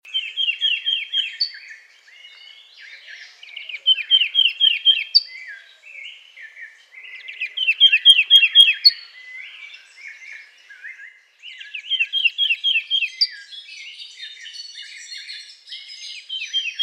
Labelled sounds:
Golden Vireo (Vireo hypochryseus)
- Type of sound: song
- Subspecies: hypochryseus
- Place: Reserva Ecológica Sierra de San Juan--La Noria, Nayarit, Mexico
- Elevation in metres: 1100
- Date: 2019-04-24 10:24